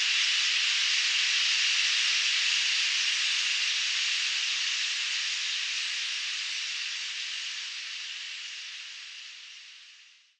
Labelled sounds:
Common Starling (Sturnus vulgaris)
- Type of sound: call